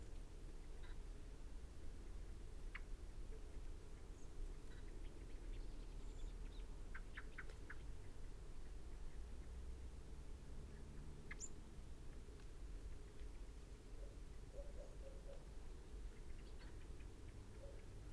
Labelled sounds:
Common Blackbird (Turdus merula)
- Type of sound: call
- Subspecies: merula
- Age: adult
- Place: Ryedale District, (near West Lutton), North Yorkshire, England, United Kingdom
- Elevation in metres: 100
- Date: 2020-11-28 08:14